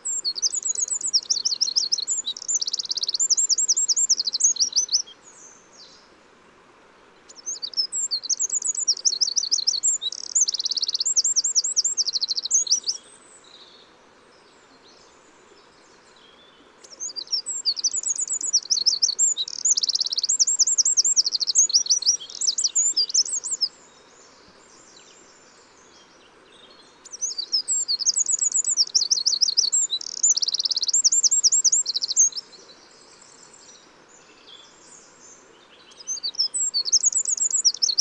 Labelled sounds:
Eurasian Wren (Troglodytes troglodytes)
- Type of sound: song